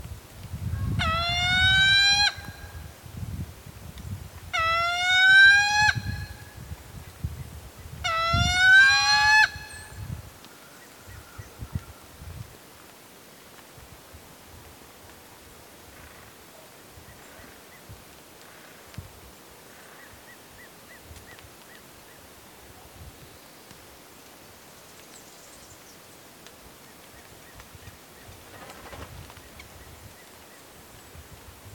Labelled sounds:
Grey-breasted Mountain Toucan (Andigena hypoglauca)
- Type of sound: call
- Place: Amazonas: between Leimebamba and Abra Barro Negro, 3300 m, Peru
- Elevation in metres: 3300
- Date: 2013-08-14 08:00